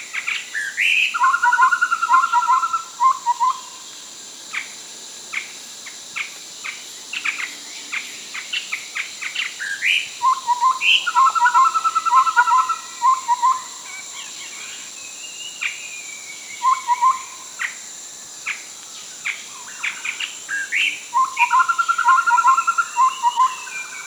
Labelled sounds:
Chestnut-rumped Babbler (Stachyris maculata)